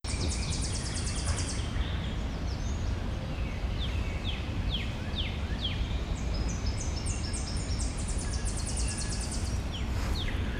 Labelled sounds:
Tennessee Warbler (Leiothlypis peregrina)
- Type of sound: song
- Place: Wheaton Regional Park, United States
- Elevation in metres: 120
- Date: 2020-05-19 7:19